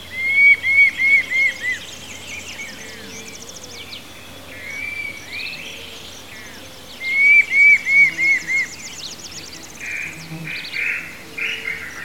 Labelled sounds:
Red-billed Scythebill (Campylorhamphus trochilirostris)
- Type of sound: song